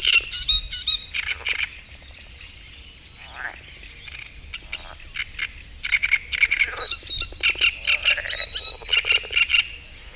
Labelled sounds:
Marsh Frog (Pelophylax ridibundus)
- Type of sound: advertisement call